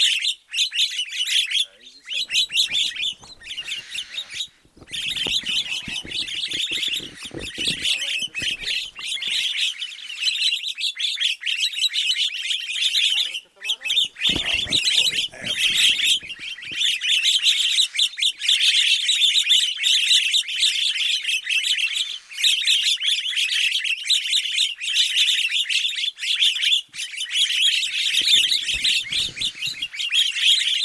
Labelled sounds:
Wattled Starling (Creatophora cinerea)